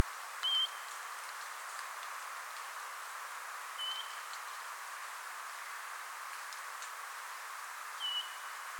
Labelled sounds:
European Golden Plover (Pluvialis apricaria)
- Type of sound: flight call
- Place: Maarn, Utrechtse Heuvelrug, Utrecht, Netherlands
- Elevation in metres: 10
- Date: 2018-03-10 22:30